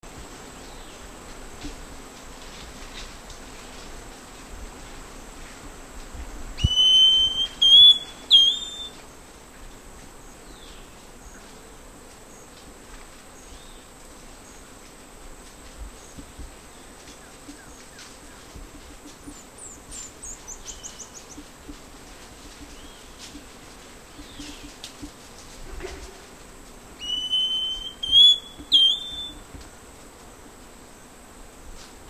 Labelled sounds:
Brown-winged Schiffornis (Schiffornis turdina)
- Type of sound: song
- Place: Beni Biological Station (Beni)., Bolivia
- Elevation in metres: 200